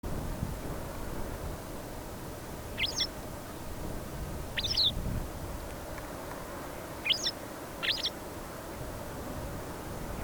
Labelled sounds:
White Wagtail (Motacilla alba)
- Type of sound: call
- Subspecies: lugens
- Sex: male
- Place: Khasanskiy rayon, Primorskiy kray, Russian Federation
- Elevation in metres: 130
- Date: 2015-05-07 06:30